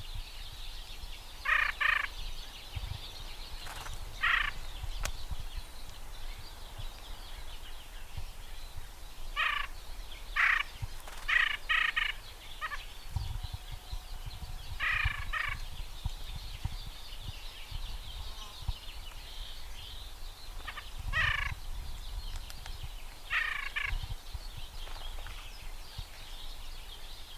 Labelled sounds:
White-breasted Nuthatch (Sitta carolinensis)